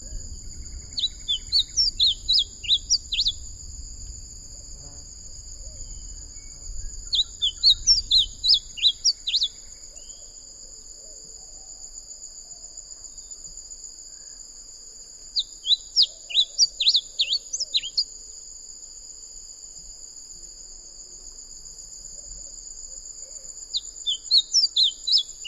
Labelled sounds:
Orange-breasted Bunting (Passerina leclancherii)
- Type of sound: song
- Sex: male
- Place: Maninallcingo. entre Ahuehuetltlan y Piaxtla, Puebla, Mexico
- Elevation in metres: 1500
- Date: 2016-07-15 18:30